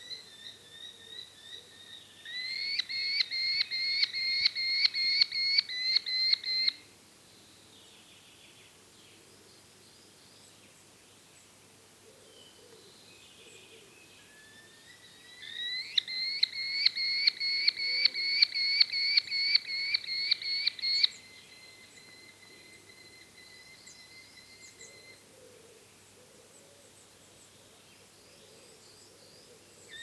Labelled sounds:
Merlin (Falco columbarius)
- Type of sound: begging call